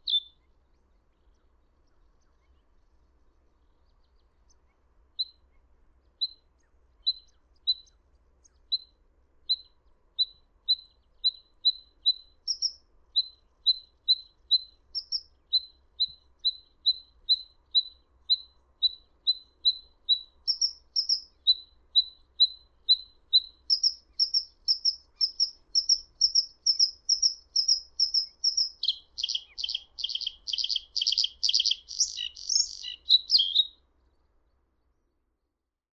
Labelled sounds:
Bluethroat (Luscinia svecica)
- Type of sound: song